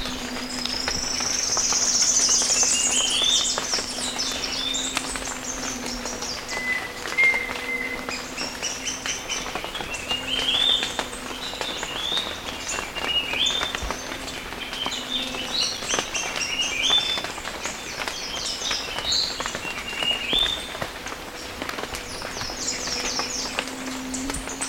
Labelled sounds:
Three-striped Warbler (Basileuterus tristriatus)